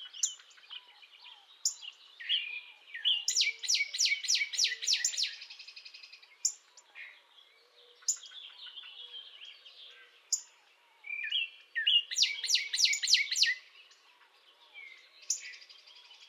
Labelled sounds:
Northern Cardinal (Cardinalis cardinalis)